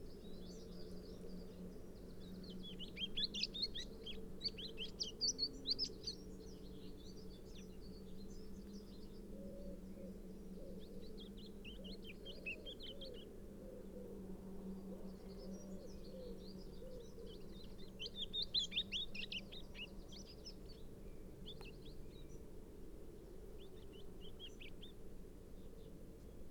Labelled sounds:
Willow Warbler (Phylloscopus trochilus)
- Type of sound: call, song
- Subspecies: trochilus
- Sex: male
- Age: adult
- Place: Ryedale District, (near West Lutton), North Yorkshire, England, United Kingdom
- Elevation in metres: 100
- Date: 2020-07-21 07:10